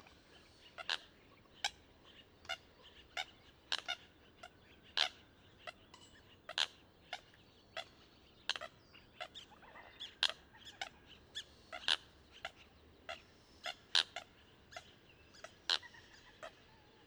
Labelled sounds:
American Coot (Fulica americana)
- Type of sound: call
- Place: Iztapalapa (near Ciudad de México), Ciudad de México, Mexico
- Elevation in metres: 2200
- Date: 2023-07-21 08:38